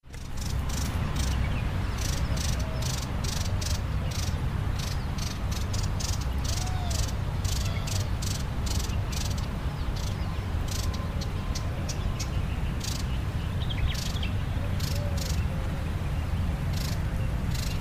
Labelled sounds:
Eastern Olivaceous Warbler (Iduna pallida)
- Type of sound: call
- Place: Mushreef Palace Gardens, United Arab Emirates
- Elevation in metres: 10
- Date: 2014-09-05 10:00